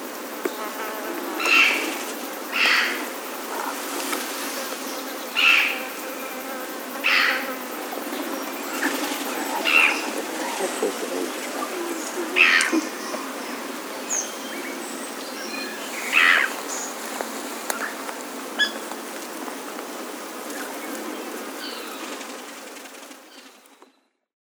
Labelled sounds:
Spotless Crake (Zapornia tabuensis)
- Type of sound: call